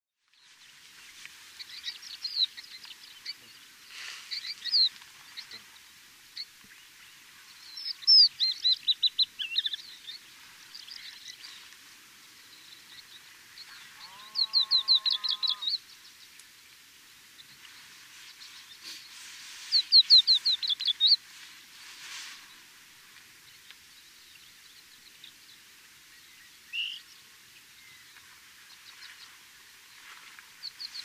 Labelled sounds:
Red-capped Lark (Calandrella cinerea)
- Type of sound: call, song
- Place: Memel area, Free State, South Africa
- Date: 2014-10-25 08:00